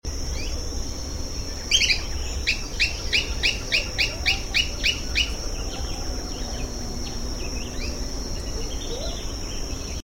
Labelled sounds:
Stripe-necked Tody-Tyrant (Hemitriccus striaticollis)
- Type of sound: song
- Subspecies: griseiceps
- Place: Brazil Bacia 103, Santarem, Brazil
- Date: 2010-11-29